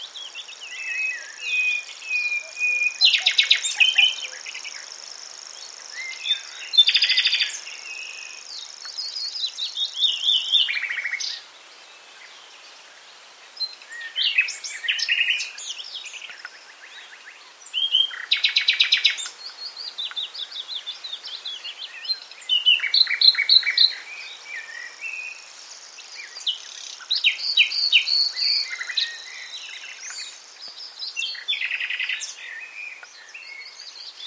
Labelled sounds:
Common Nightingale (Luscinia megarhynchos)
- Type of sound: song